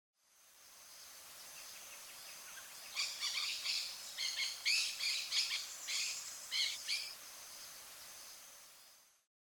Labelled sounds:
Maroon-bellied Parakeet (Pyrrhura frontalis)
- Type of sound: call
- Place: Yacutinga Lodge, Andresito, Misiones, Argentina
- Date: 2003-03-20